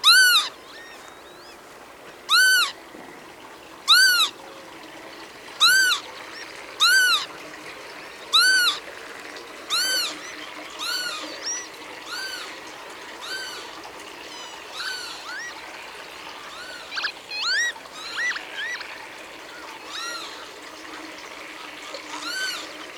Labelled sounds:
Northern Lapwing (Vanellus vanellus)
- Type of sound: call